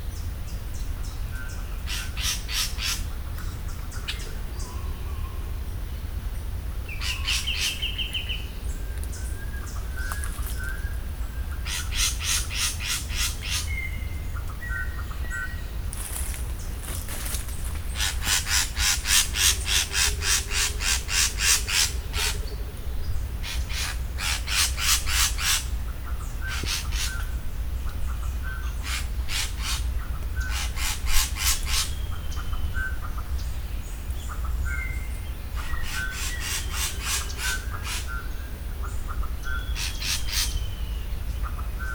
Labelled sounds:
Red-throated Ant Tanager (Habia fuscicauda)
- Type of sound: call